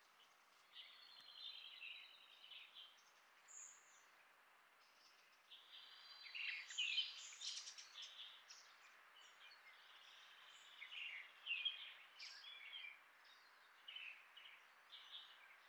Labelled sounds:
Eyebrowed Thrush (Turdus obscurus)
- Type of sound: call
- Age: adult
- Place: Yexie, Songjiang, Shanghai, China
- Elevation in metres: 0
- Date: 2020-05-10 09:38